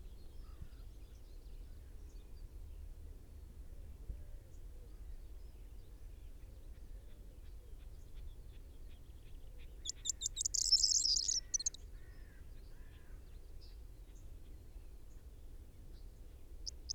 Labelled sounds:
Corn Bunting (Emberiza calandra)
- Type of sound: song